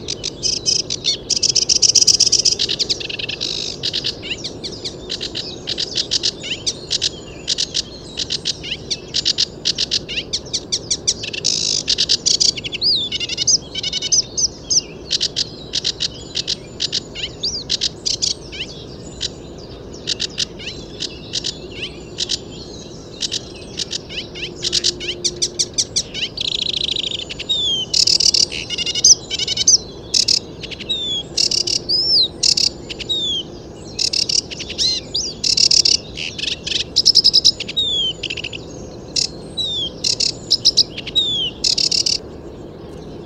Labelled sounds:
Sedge Warbler (Acrocephalus schoenobaenus)
- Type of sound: song